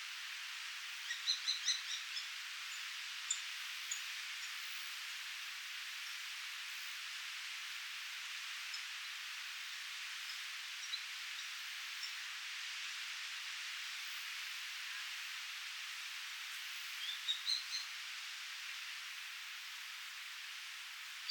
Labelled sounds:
Common Kestrel (Falco tinnunculus)
- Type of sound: begging call